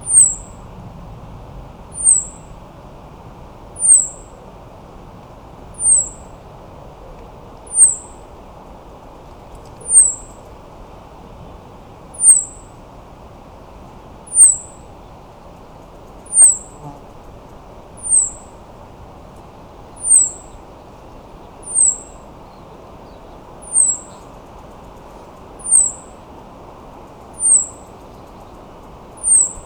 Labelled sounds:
Cirl Bunting (Emberiza cirlus)
- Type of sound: alarm call